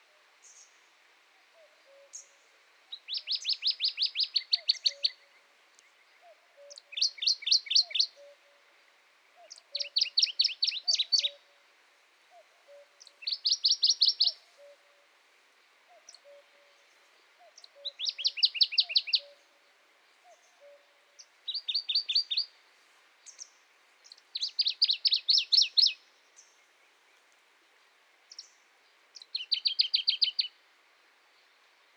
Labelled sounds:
Dusky Warbler (Phylloscopus fuscatus)
- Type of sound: song